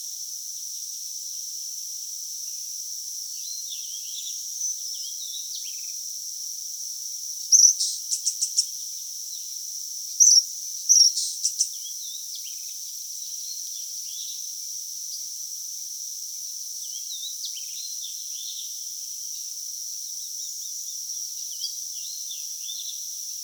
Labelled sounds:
Golden-crowned Emerald (Cynanthus auriceps)